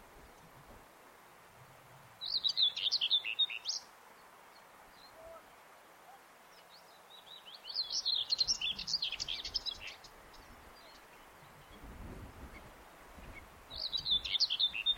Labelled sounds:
Common Whitethroat (Curruca communis)
- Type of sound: song